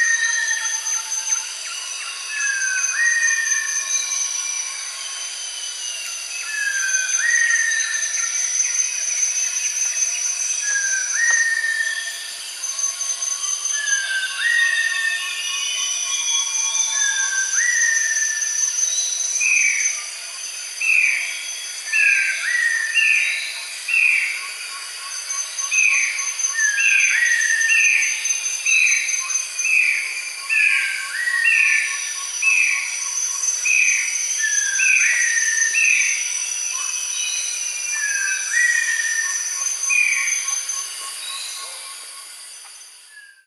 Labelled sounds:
Large Wren-Babbler (Turdinus macrodactylus)
- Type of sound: subsong